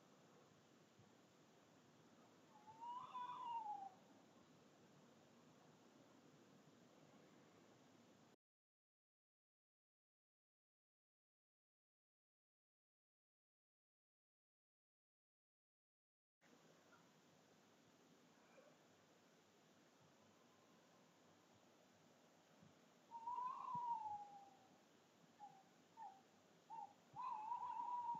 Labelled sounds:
Tawny Owl (Strix aluco)
- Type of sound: song